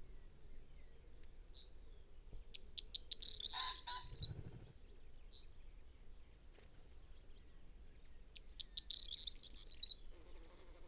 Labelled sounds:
Corn Bunting (Emberiza calandra)
- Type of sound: song